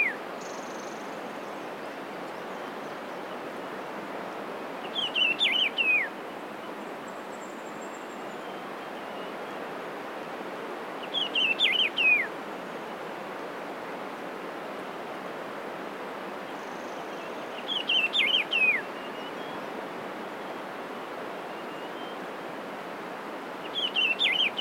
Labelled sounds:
Rufous-browed Peppershrike (Cyclarhis gujanensis)
- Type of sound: song